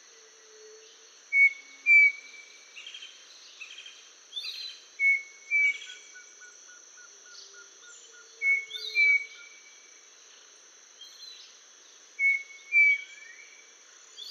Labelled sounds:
Striped Cuckoo (Tapera naevia)
- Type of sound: song